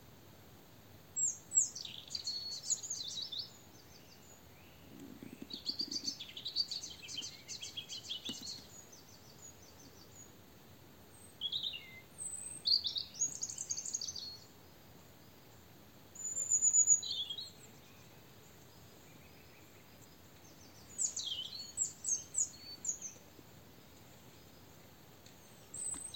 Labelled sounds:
European Robin (Erithacus rubecula)
- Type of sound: song